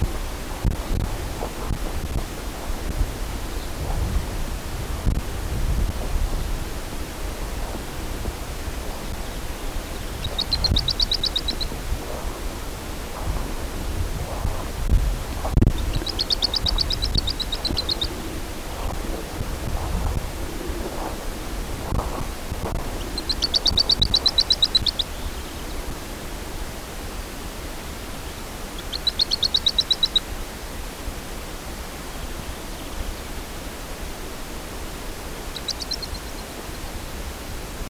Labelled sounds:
Scale-throated Earthcreeper (Upucerthia dumetaria)